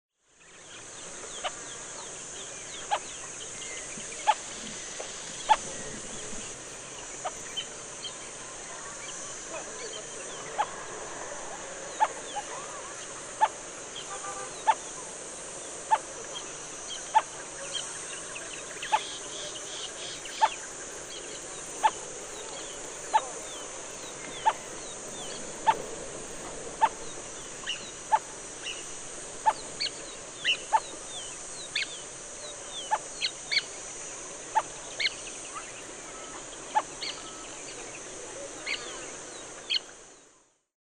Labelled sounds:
Spot-flanked Barbet (Tricholaema lacrymosa)
- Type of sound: call
- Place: North gate area Murchison falls NP, Uganda
- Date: 2022-06-15 17:00